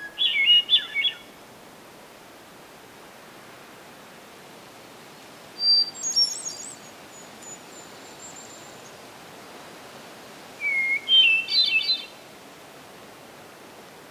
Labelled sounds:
Hermit Thrush (Catharus guttatus)
- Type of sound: song